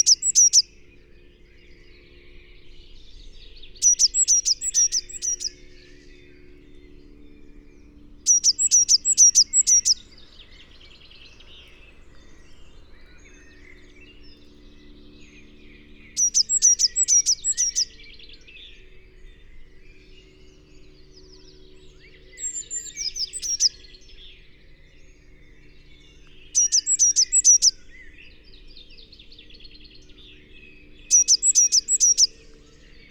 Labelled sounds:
Eurasian Blue Tit (Cyanistes caeruleus)
- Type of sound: call